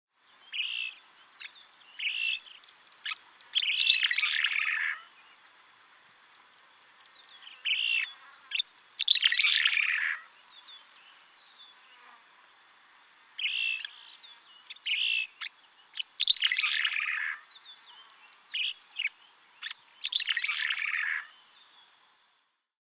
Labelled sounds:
Red-breasted Swallow (Cecropis semirufa)